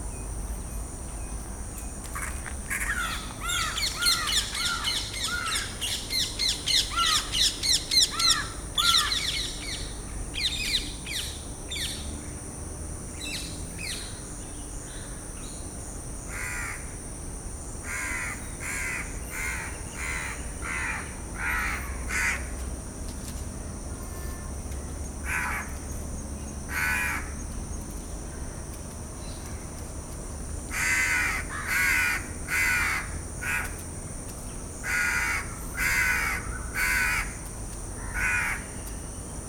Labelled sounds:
House Crow (Corvus splendens)